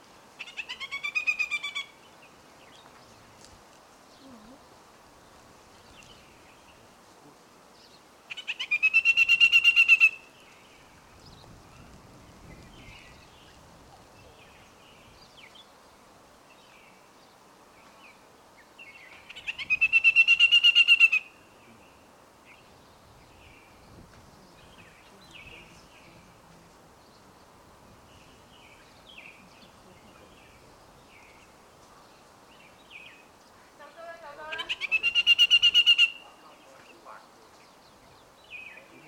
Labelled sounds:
Mauritius Cuckooshrike (Lalage typica)
- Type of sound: song
- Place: Chamarel, Rivière Noire District, Mauritius
- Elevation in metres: 550
- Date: 2019-11-10 12:30